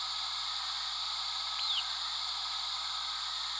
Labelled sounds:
Bicknell's Thrush (Catharus bicknelli)
- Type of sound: nocturnal flight call
- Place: Hazen St. 2 WB (near Norwich), Windsor County, Vermont, United States
- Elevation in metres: 170
- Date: 2022-09-29 4:04